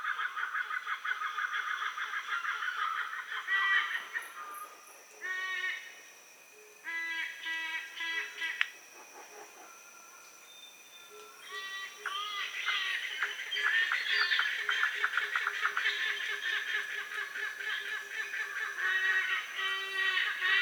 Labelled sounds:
Yellow-casqued Hornbill (Ceratogymna elata)